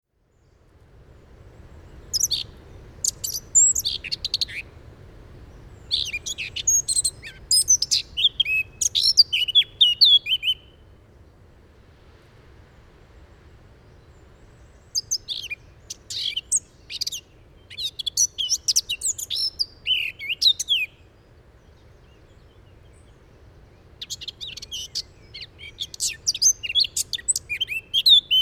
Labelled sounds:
Eurasian Blackcap (Sylvia atricapilla)
- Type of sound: song
- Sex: male
- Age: adult
- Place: Dunas de Basoñas, Porto do Son, Galicia, Spain
- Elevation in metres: 10
- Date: 2023-04-16 13:30
- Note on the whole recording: Into the brambles below the dune pines